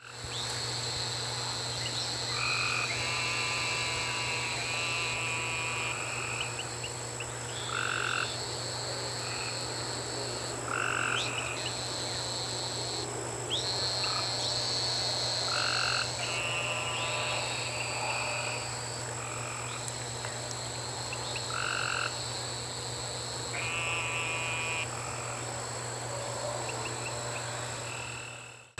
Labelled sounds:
Eastern Narrow-mouthed Toad (Gastrophryne carolinensis)
- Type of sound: advertisement call
- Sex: male
- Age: adult
- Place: Cuero, DeWitt County, Texas, United States
- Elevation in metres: 50
- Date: 2021-05-01 19:46
- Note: This recording has both Narrow-mouthed Toads calling together. The higher pitched, longer "meeeeh" call is the Western Narrow-mouthed Toad. The shorter, lower "maaah" call is the Eastern Narrow-mouthed Toad. There are also Rio Grande Chirping Frogs and Cope's Gray Treefrogs calling